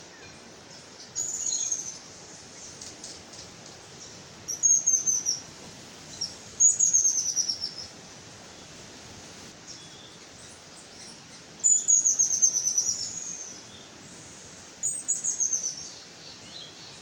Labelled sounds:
Rufous-tailed Hummingbird (Amazilia tzacatl)
- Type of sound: song
- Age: adult
- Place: El Valle de Antón, Coclé Province, Panama
- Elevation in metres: 600
- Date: 2022-01-08 08:30